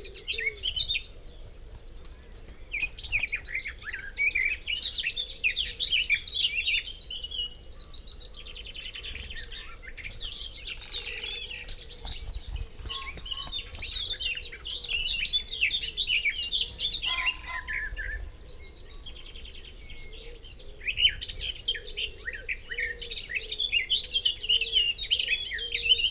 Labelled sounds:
Garden Warbler (Sylvia borin)
- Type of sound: song